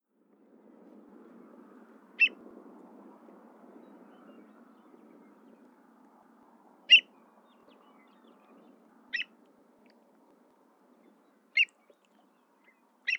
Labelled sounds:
American Avocet (Recurvirostra americana)
- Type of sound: alarm call, call
- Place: Santa Margarita, San Luis Obispo County, California, United States
- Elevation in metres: 600
- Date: 2020-05-03 12:03